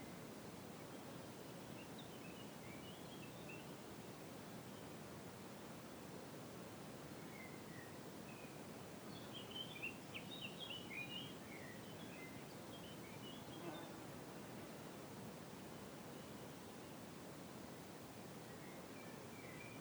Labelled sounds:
Eurasian Blackcap (Sylvia atricapilla)